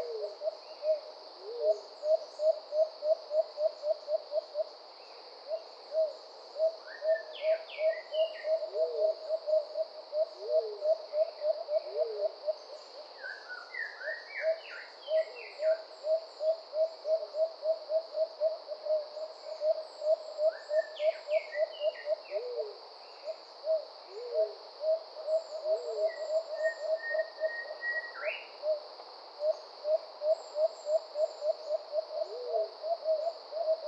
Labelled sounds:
White-eared Brown Dove (Phapitreron leucotis)
- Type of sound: song